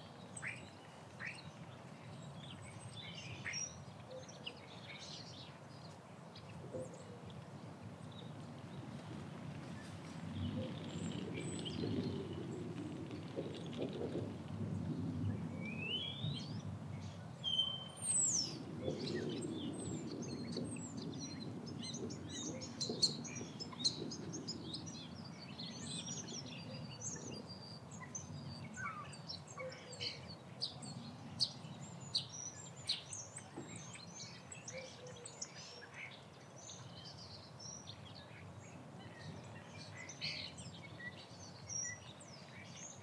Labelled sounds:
Common Starling (Sturnus vulgaris)